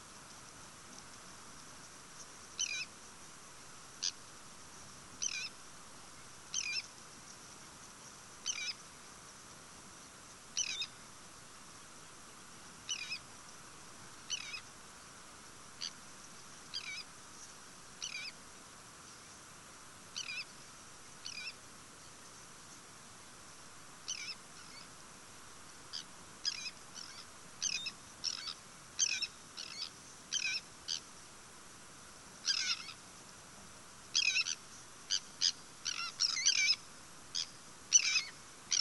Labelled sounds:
Sandwich Tern (Thalasseus sandvicensis)
- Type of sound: nocturnal flight call
- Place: Ballycotton, County Cork, Ireland
- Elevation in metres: 0
- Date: 2022-07-26 02:00